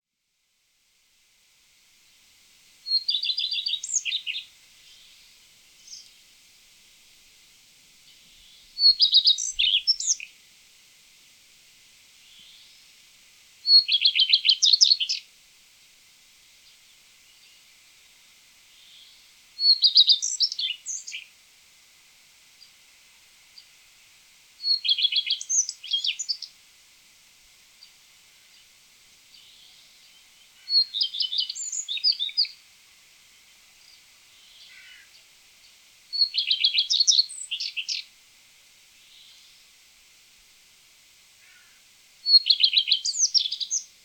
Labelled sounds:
Common Redstart (Phoenicurus phoenicurus)
- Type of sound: song
- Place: Viborg, Viborg Municipality, Central Denmark Region, Denmark
- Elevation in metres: 40
- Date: 2020-05-14 09:54